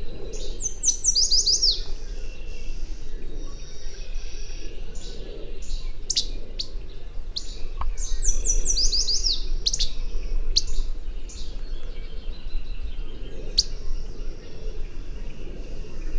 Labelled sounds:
American Yellow Warbler (Setophaga aestiva)
- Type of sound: song